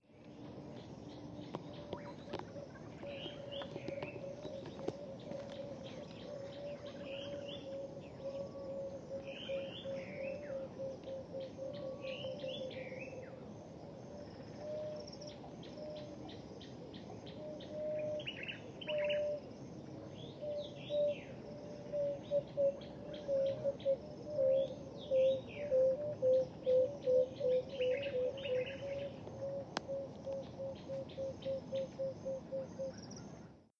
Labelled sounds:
Black-billed Wood Dove (Turtur abyssinicus)
- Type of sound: call
- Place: Legon Botanical Garden, Accra, Ghana
- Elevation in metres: 80
- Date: 2021-11-24 07:16